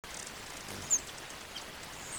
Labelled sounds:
Racket-tailed Coquette (Discosura longicaudus)
- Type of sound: call
- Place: Lagoa dos Gatos, Pernambuco, Brazil
- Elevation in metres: 550
- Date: 2017-04-16 13:46